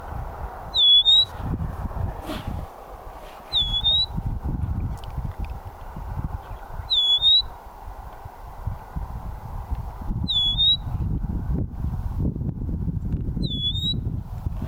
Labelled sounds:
Rufous-naped Lark (Mirafra africana)
- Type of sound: call
- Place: Hagesdam gravel road, Bloemfontein, Free State, South Africa
- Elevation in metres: 1400
- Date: 2019-04-18 09:30